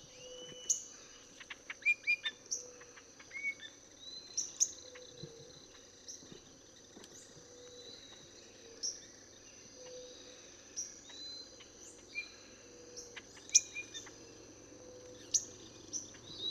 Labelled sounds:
Velvet-fronted Grackle (Lampropsar tanagrinus)